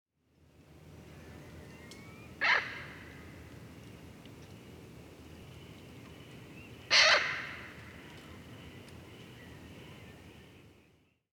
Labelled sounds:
Brown Falcon (Falco berigora)
- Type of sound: call
- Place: Lune River, Huon Valley Council, Tasmania, Australia
- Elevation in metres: 50
- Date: 2020-11-18 20:00